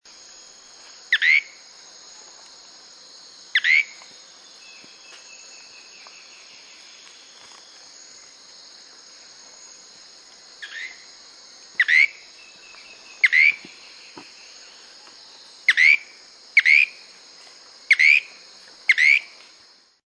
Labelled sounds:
Opal-crowned Manakin (Lepidothrix iris)
- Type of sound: song
- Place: Serra dos Carajás. Águas Claras, Brazil
- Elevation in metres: 390
- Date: 2005-10-24 7:39
- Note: Terra firme forest. Female-plumaged bird